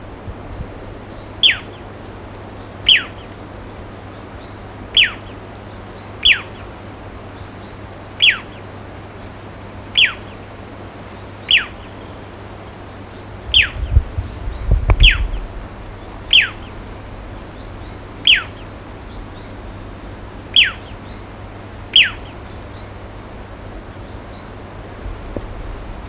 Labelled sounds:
Yungas Manakin (Chiroxiphia boliviana)
- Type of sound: call
- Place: San Pedro (i.e. Cock of the Rock Lodge), Manu Road (1500-1700), Peru
- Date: 2001-01-14
- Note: series of calls. Habitat: Montane forest (>1000 m asl), Roadside. Ref: CR01A631